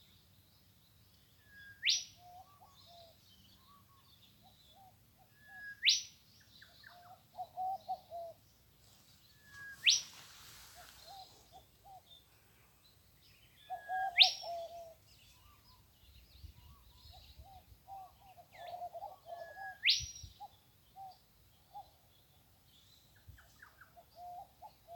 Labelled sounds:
Rufous Whistler (Pachycephala rufiventris)
- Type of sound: song
- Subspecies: falcata
- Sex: male
- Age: adult
- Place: Leanyer, City of Darwin, Northern Territory, Australia
- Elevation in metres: 10
- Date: 2022-11-05 07:39